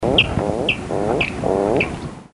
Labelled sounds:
Austral Rail (Rallus antarcticus)
- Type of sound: song
- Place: Estancia La Angostura, Santa Cruz, Argentina
- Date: 2005-11-13